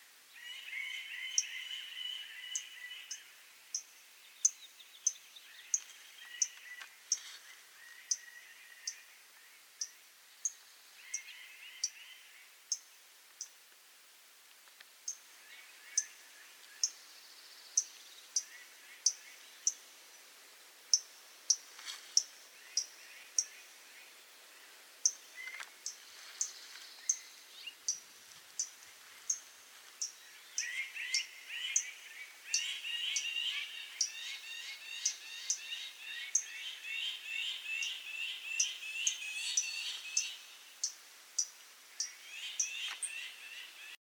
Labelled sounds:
Dark-eyed Junco (Junco hyemalis)
- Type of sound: call